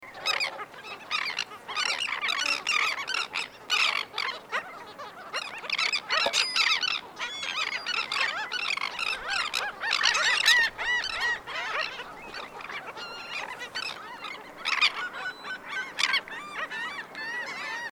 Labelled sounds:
Elegant Tern (Thalasseus elegans)
- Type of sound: flight call
- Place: Bahía la Ventosa, Salina Cruz, Oaxaca, Mexico
- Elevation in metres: 10
- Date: 2015-03-24 17:27